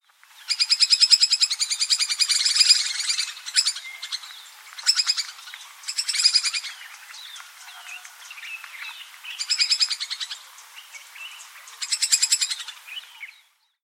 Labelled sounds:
Cardinal Woodpecker (Dendropicos fuscescens)
- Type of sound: alarm call
- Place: Bathurst, South Africa
- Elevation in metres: 260
- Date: 2018-07-07 07:58
- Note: Pair calling high up from a stand of Eucalyptus trees